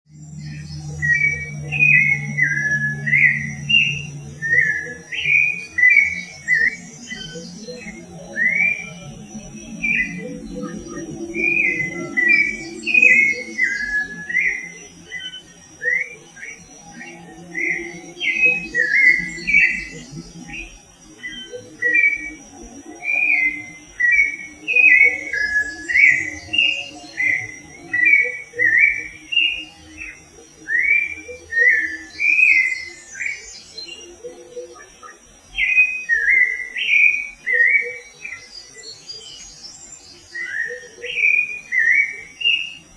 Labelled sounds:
Clay-colored Thrush (Turdus grayi)
- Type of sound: song
- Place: Santa Rosa National Park, Costa Rica
- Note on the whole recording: two parts, description for first